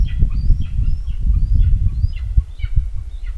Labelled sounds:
Verreaux's Eagle (Aquila verreauxii)
- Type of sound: call
- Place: Graaff-Reinet, Eastern Cape, South Africa
- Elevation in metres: 1000
- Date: 2014-08-22 12:00